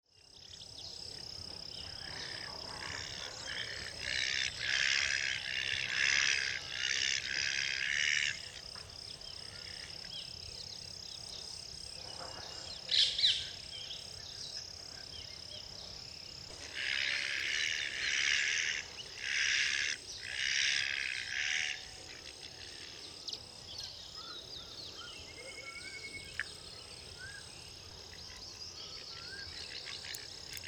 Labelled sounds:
Indian Spot-billed Duck (Anas poecilorhyncha)
- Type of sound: call
- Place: Wildlife Institute of India Campus--Nature Trail, Uttarakhand, India
- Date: 2019-04-12 8:06